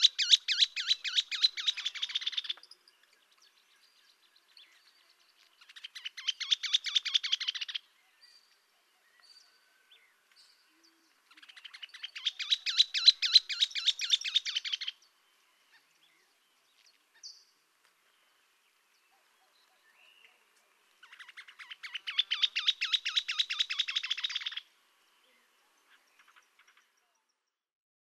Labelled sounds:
Dusky-tailed Canastero (Pseudasthenes humicola)
- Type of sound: song